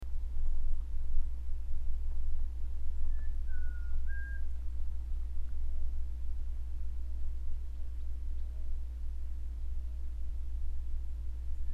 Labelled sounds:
Chestnut-crowned Antpitta (Grallaria ruficapilla)
- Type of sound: call, song
- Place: Floresta de la sabana, vereda Márquez, La Calera, Cundinamarca, Colombia
- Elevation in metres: 3100
- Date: 2017-06-24 12:30